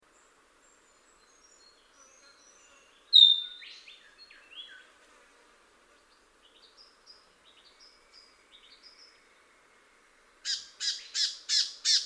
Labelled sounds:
Rufous Scrubbird (Atrichornis rufescens)
- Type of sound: song
- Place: Barkers Vale, Kyogle Council, New South Wales, Australia
- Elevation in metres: 1100
- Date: 2018-11-04 08:00
- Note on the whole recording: In roadside vegetation on edge of escarpment , low vine scrub in rainforest. Variable calls